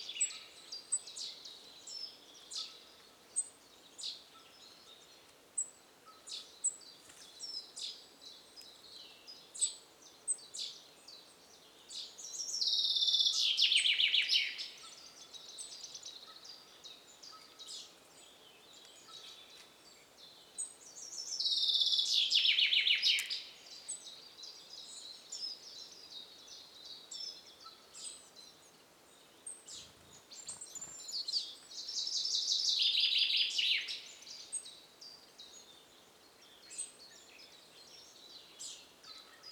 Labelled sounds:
Common Chaffinch (Fringilla coelebs)
- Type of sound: song